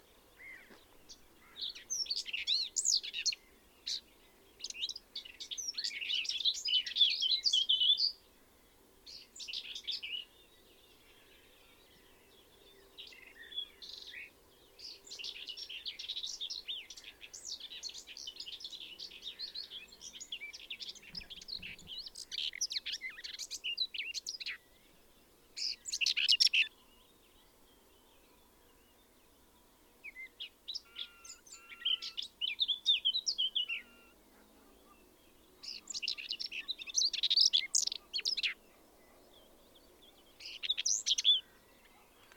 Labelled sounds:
Common Whitethroat (Curruca communis)
- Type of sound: song
- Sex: male
- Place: Hensies, Hainaut, Wallonie, Belgium
- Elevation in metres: 20
- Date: 2020-05-03 10:30
- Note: HP Filter 750Hz -6dB. Telinga Pro 4 + Mixpre 3